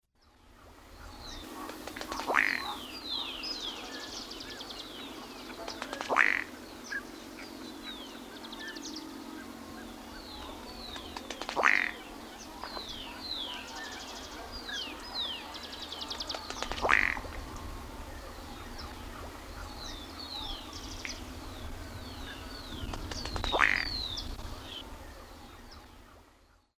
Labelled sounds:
Andean Duck (Oxyura ferruginea)
- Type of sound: chest clapping
- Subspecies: ferruginea
- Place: Chimborazo: Laguna de Colta, Ecuador
- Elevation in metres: 3300
- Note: Moore et al. 2013: Bird Sounds of Ecuador DVD Displaying drake clapping chest with bill